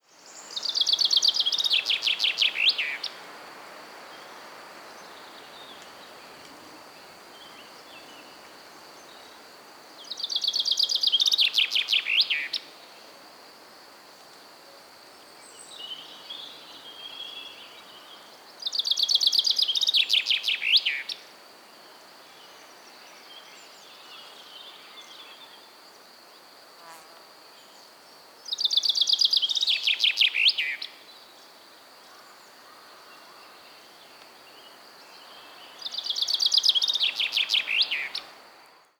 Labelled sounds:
Common Chaffinch (Fringilla coelebs)
- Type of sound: song
- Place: Puycelsi, Tarn, Occitanie, France
- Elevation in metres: 240
- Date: 2017-04-15 14:05
- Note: High-pass filter (1250Hz, 6dB)